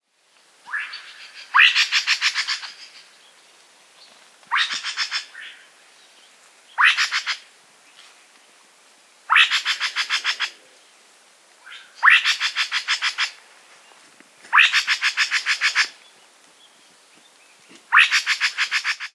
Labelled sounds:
Streak-breasted Scimitar Babbler (Pomatorhinus ruficollis)
- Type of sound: call
- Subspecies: stridulus
- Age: adult
- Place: Meitian Zhou, Wuyuan, Jiangxi Province, China
- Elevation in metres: 80
- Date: 2011-12-19 09:00